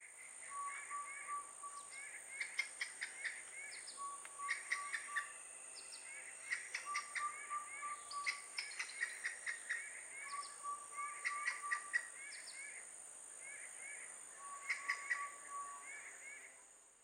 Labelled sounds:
White-spotted Flufftail (Sarothrura pulchra)
- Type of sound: song
- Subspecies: pulchra
- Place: Parc National de la Forêt du Banco, Abidjan, Ivory Coast
- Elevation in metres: 30
- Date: 2015-08-01 10:30